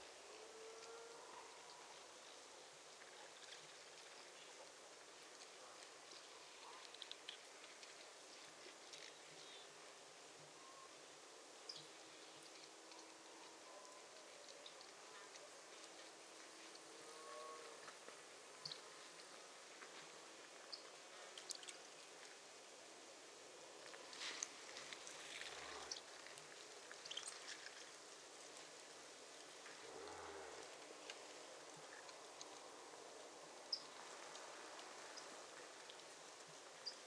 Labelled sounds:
Pine Bunting (Emberiza leucocephalos)